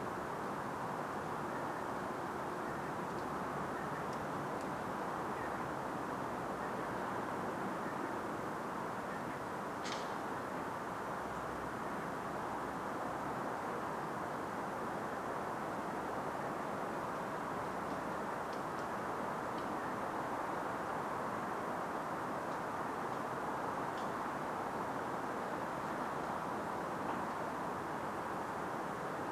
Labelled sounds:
Common Quail (Coturnix coturnix)